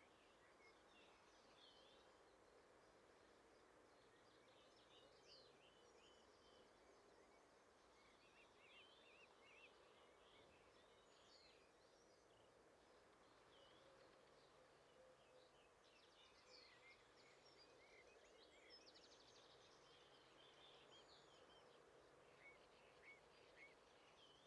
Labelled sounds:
Song Thrush (Turdus philomelos)